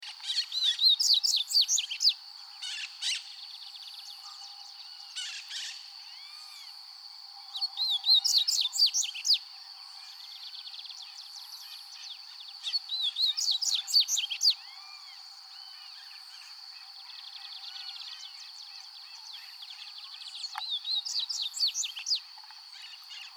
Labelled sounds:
Double-collared Seedeater (Sporophila caerulescens)
- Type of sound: song
- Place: Boa Esperança do Sul, São Paulo, Brazil
- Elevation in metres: 460
- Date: 2011-12-11 09:30